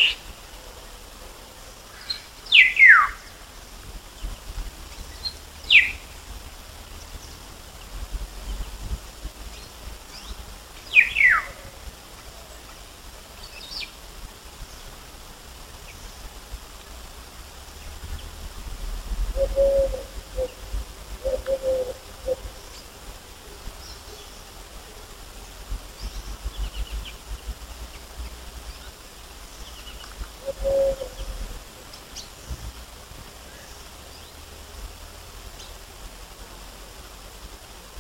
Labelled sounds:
Eurasian Golden Oriole (Oriolus oriolus)